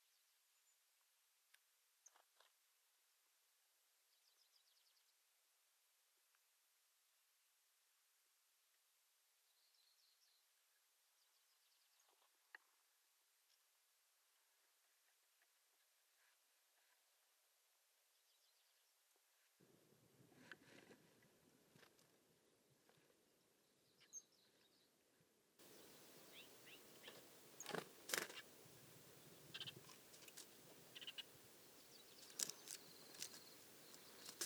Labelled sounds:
Juniper Titmouse (Baeolophus ridgwayi)